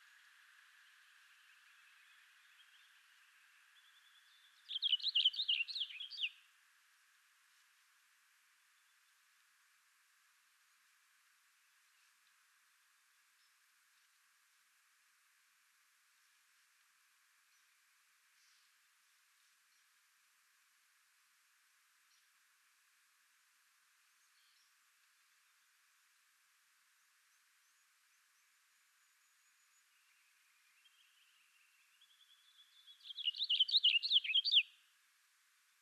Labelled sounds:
Cassin's Finch (Haemorhous cassinii)
- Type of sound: song